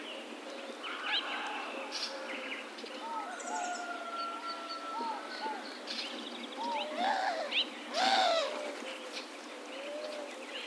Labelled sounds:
Eurasian Collared Dove (Streptopelia decaocto)